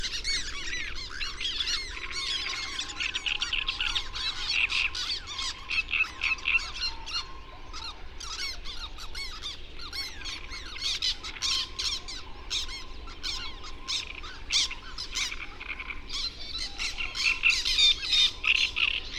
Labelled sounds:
Black Tern (Chlidonias niger)
- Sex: male
- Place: Gmina Tykocin (near Kiermusy), białostocki, Podlaskie Voivodeship, Poland
- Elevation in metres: 100
- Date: 2014-05-17 05:28